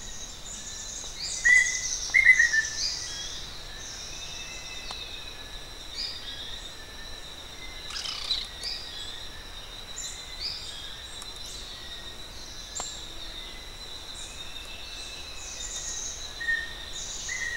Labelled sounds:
Black-faced Antthrush (Formicarius analis)
- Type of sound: song